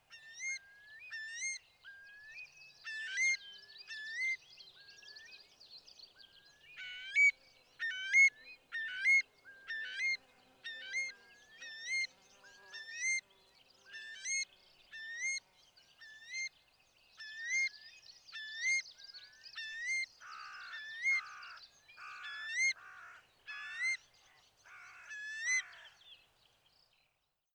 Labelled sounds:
Eurasian Curlew (Numenius arquata)